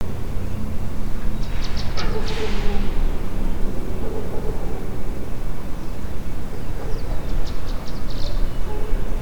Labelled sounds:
Brown-bellied Swallow (Orochelidon murina)
- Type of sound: flight call
- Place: Tunja, Boyaca, Colombia
- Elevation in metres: 2700
- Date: 2019-06-16 7:20